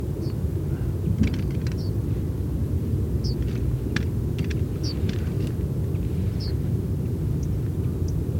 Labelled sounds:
Yellowhammer (Emberiza citrinella)
- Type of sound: flight call
- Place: Arrondissement Antwerpen (near Kalmthout), Antwerp, Flanders, Belgium
- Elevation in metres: 20
- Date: 2021-10-29 10:00